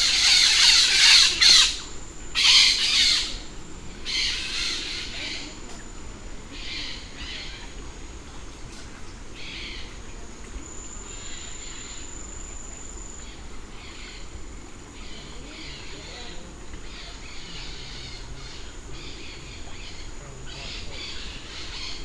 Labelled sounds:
Peach-fronted Parakeet (Eupsittula aurea)
- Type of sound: flight call